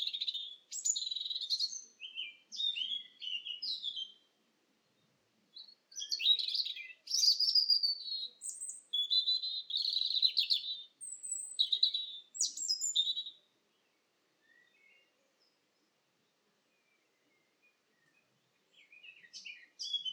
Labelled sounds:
European Robin (Erithacus rubecula)
- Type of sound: song